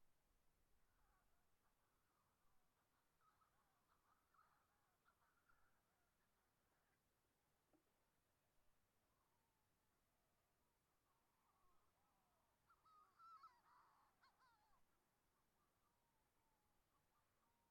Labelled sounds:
Manx Shearwater (Puffinus puffinus)